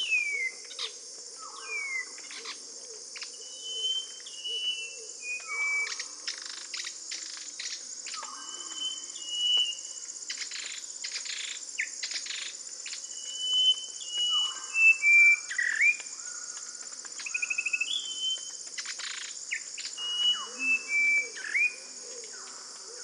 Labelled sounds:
Rusty Mouse-warbler (Origma murina)
- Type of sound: song